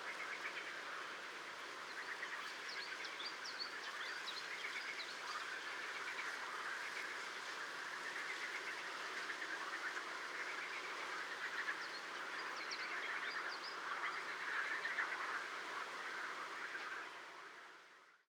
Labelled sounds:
Common Chiffchaff (Phylloscopus collybita)
- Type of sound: song